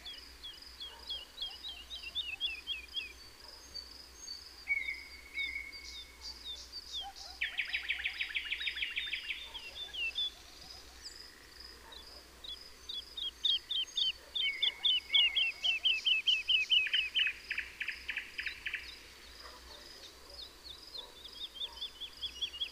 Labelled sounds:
Woodlark (Lullula arborea)
- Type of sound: song